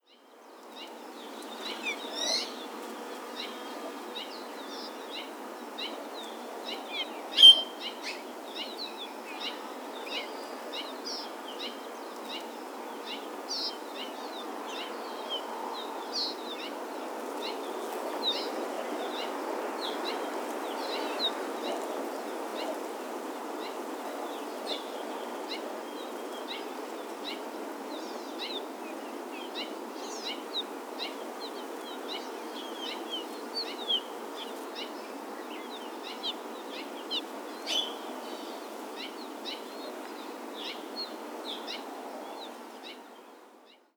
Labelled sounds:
Iiwi (Drepanis coccinea)
- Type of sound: call
- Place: Hosmer Grove, Haleakala N. P., Maui, Hawaiian Is., USA, United States
- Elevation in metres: 2000
- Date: 2016-06-14 10:15
- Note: 0:02.0 and 0:07.2 'I'iwi. 0:030 , 0:13.4 and 0:16.0 'Apapane